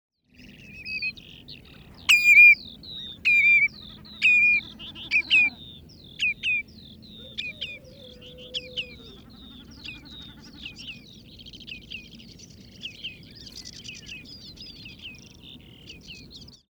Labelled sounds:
Common Redshank (Tringa totanus)
- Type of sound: alarm call, flight call
- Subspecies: totanus
- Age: adult
- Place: Masovian Voivodeship, Poland
- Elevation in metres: 110
- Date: 2020-04-24 14:00